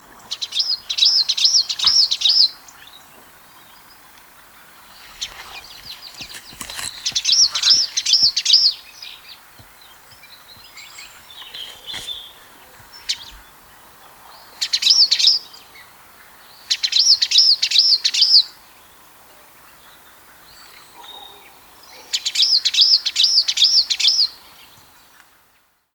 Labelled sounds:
Common Waxbill (Estrilda astrild)
- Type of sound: song
- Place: Sete Cidades, São Miguel, Açores, Portugal
- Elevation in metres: 260
- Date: 2011-10-08 07:00